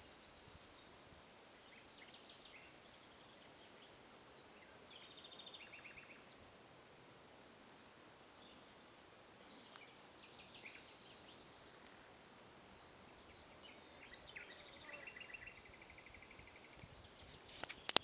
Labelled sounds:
Common Nightingale (Luscinia megarhynchos)
- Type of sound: song